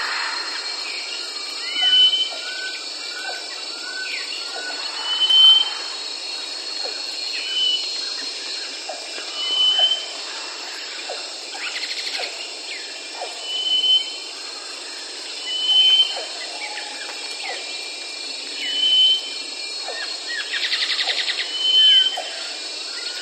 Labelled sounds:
Tawny-crowned Greenlet (Tunchiornis ochraceiceps)
- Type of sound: song